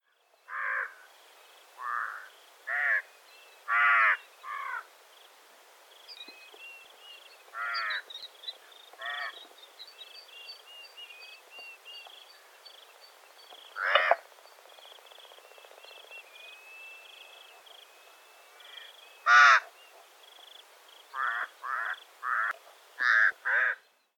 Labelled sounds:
Pied Crow (Corvus albus)
- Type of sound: flight call
- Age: adult
- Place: City of Matlosana, Southern DC, North West, South Africa
- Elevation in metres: 1400
- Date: 2020-01-11 07:00
- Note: Flock of five circling above road